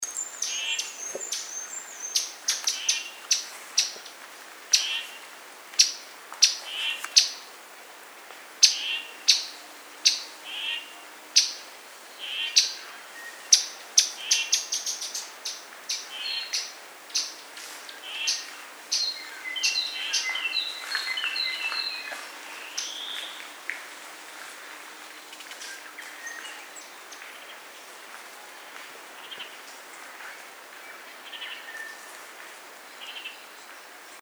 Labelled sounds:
Red-crowned Parakeet (Cyanoramphus novaezelandiae)
- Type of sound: call
- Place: Ulva Island, New Zealand
- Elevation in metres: 50
- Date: 2015-11-13 14:30